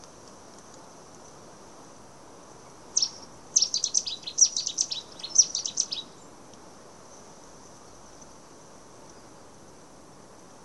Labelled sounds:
Cetti's Warbler (Cettia cetti)
- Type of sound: song
- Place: Cahore Marsh, Ireland
- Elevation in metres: 0
- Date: 2022-04-22 19:00